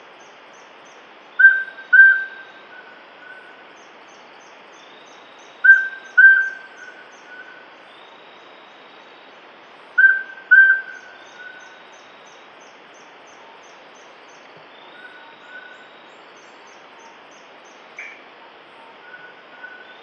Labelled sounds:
Mountain Scops Owl (Otus spilocephalus)
- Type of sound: duet, song
- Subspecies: latouchi
- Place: 圣堂山风景区(SenTongSan Senic Area), Laibin, Guangxi, China
- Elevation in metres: 1700
- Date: 2022-07-27 23:02